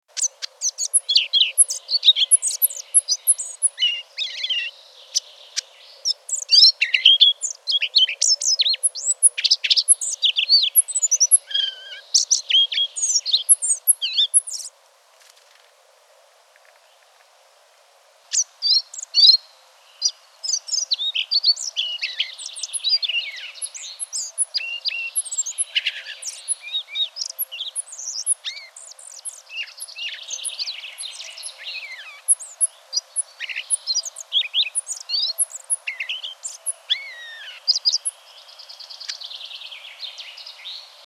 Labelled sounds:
European Pied Flycatcher (Ficedula hypoleuca)
- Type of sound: subsong
- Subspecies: hypoleuca
- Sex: male
- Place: Forêt de Fontainebleau (near Fontainebleau), Seine-et-Marne, Île-de-France, France
- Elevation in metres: 140
- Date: 2006-04-21 14:30
- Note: I was just under this male to record his subsong. That's not a subsong of a young bird exerting his voice. No, here is a subsong of a male trying to attract a female . This male was just in front of the nest cavity he had choosed. This is a continuous flow of notes high and low pitched, uttered by a male at the summum of his excitation phase, at the beggining of the breeding season. Here, probably a female were not so far, because this subsong is quite faint. This subsong is frequently uttered when the male is with the female inside the nest cavity, or, moreover, when the female is inside the nest cavity, at the beggining of her visits, and the male at the entrance